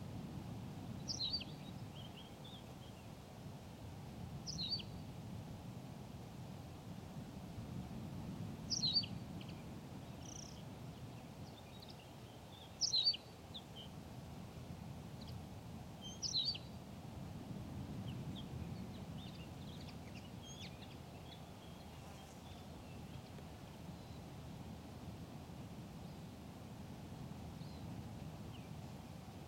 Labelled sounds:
Tawny Pipit (Anthus campestris)
- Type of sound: song